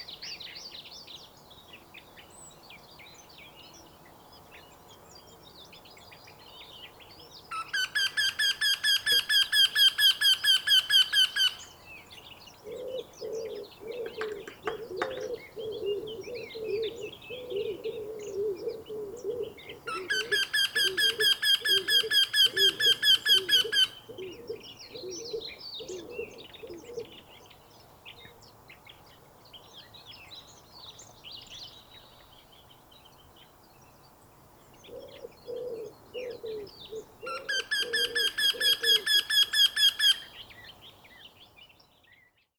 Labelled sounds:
Eurasian Wryneck (Jynx torquilla)
- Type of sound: call